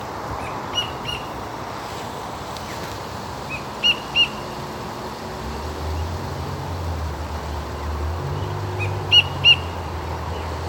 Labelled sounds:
Torresian Kingfisher (Todiramphus sordidus)
- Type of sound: call
- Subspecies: colcloughi
- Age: adult
- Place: Bundaberg Central, Bundaberg Regional, Queensland, Australia
- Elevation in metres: 10
- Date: 2020-10-01 16:50